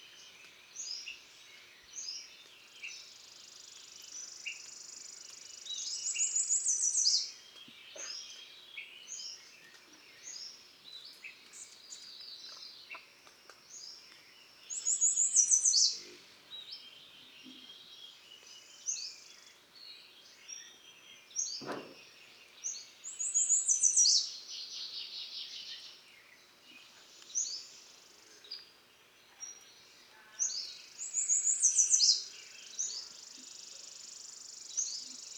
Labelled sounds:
American Yellow Warbler (Setophaga aestiva)
- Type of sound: song